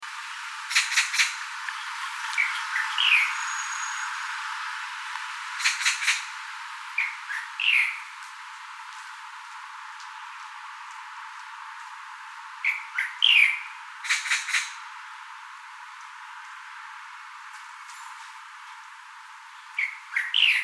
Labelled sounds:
Light-vented Bulbul (Pycnonotus sinensis)
- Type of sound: song
- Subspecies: sinensis
- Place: Xixi Campus of ZJU, Hangzhou, China
- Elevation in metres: 10
- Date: 2012-10-28 06:00